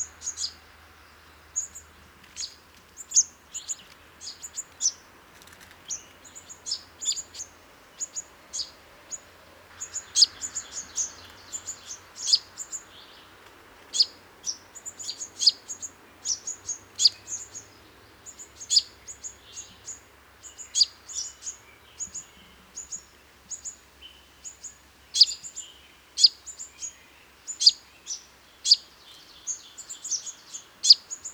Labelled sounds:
Magnolia Warbler (Setophaga magnolia)
- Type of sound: call